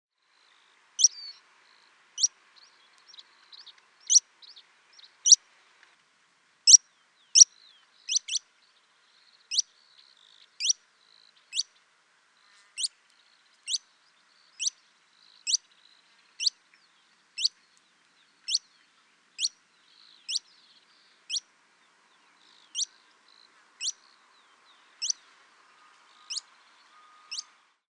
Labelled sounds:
Sharp-billed Canastero (Asthenes pyrrholeuca)
- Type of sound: call
- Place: Farellones road, Región Metropolitana, Chile
- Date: 2018-12-09 18:00